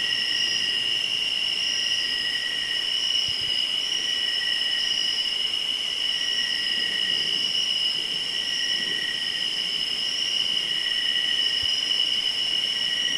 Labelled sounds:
Mottled Owl (Strix virgata)
- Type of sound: song